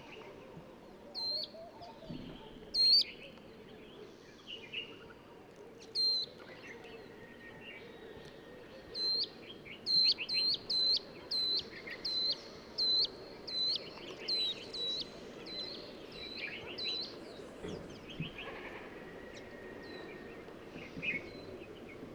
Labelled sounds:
Abyssinian White-eye (Zosterops abyssinicus)
- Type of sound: call
- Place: Fayfa, Al Dayer, Jazan Province, Saudi Arabia
- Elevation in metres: 460
- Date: 2024-02-28 14:00